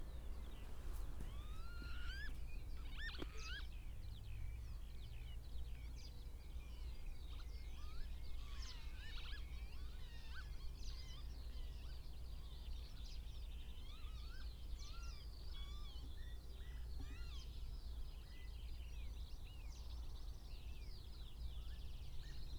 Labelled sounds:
Northern Lapwing (Vanellus vanellus)
- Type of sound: call, flight call, song
- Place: Ryedale District, (near West Heslerton), North Yorkshire, England, United Kingdom
- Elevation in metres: 160
- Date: 2019-03-19 07:45